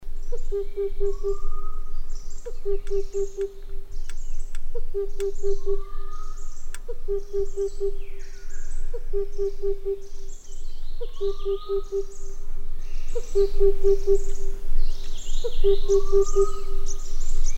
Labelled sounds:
Himalayan Cuckoo (Cuculus saturatus)
- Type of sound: song
- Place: Eaglenest Wildlife Sanctuary, Arunachal Pradesh, India
- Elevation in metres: 2550
- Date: 2011-04-18 09:30